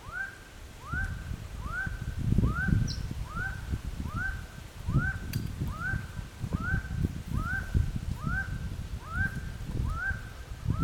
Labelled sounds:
Laughing Falcon (Herpetotheres cachinnans)